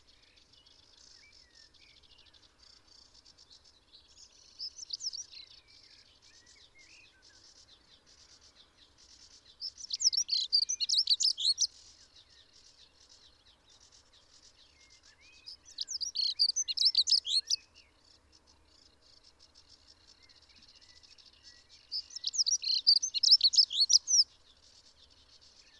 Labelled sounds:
Dunnock (Prunella modularis)
- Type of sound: song